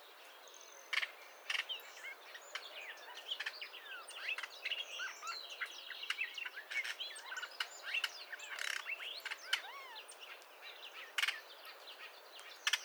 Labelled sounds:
Hooded Oriole (Icterus cucullatus)